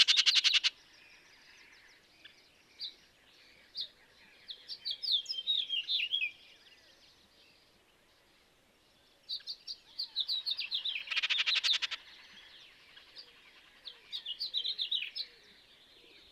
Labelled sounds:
Bullock's Oriole (Icterus bullockii)